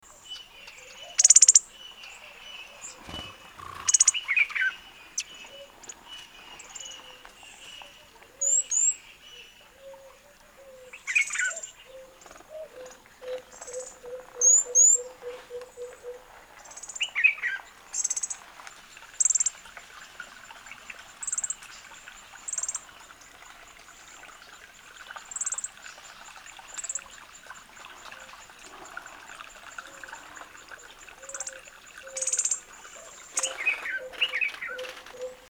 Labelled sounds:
Chestnut-crowned Sparrow-Weaver (Plocepasser superciliosus)
- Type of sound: call
- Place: Melka Ghebdu, Ethiopia
- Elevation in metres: 1300
- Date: 2014-12-21 17:00
- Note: calls from a single bird moving low through dense scrub along a dry drainage through thornscrub